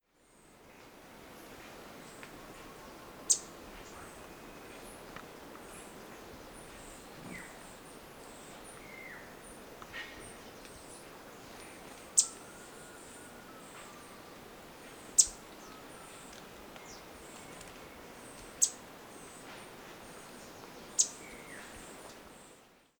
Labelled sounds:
Blackburnian Warbler (Setophaga fusca)
- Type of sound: call
- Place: Cabañas San Isidro, Cosanga, Napo, Ecuador
- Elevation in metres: 2100
- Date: 2015-02-26 09:30
- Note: Sennheiser ME66 +FEL 3.5 MX + Sony M10